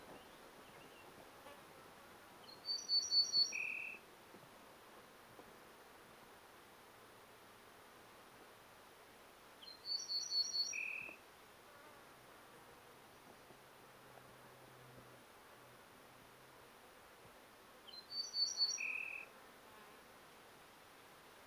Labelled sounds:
Ortolan Bunting (Emberiza hortulana)
- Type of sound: song
- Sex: male
- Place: Gmina Koniusza (near Pietrzejowice), proszowicki, Małopolskie, Poland
- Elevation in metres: 320
- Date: 2022-05-19 10:00